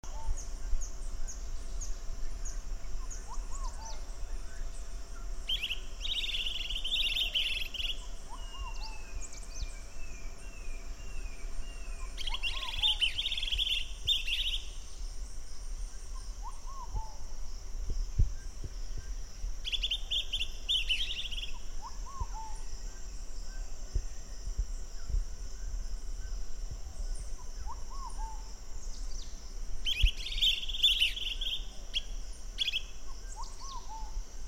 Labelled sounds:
Yellow-throated Flycatcher (Conopias parvus)
- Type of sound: call, song
- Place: ZF2 km 34, 80km north of Manaus, Brazil
- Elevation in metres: 110
- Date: 2011-05-02 08:30